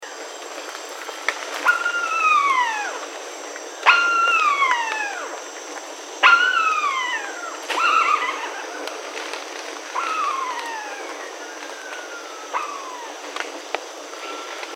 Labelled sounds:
Wattled Curassow (Crax globulosa)
- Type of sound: call
- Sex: female
- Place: Carauari, State of Amazonas, Brazil
- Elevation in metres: 100
- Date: 2014-09-23 08:00